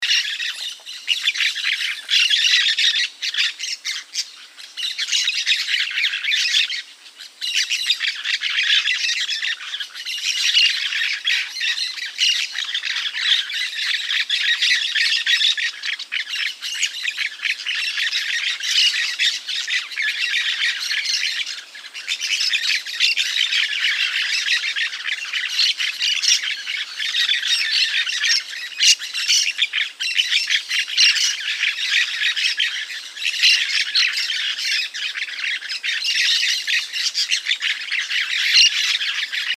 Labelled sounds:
Tui Parakeet (Brotogeris sanctithomae)
- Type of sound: call
- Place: Oceania, Madre de Dios, Peru
- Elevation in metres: 250
- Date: 2009-10-30 12:00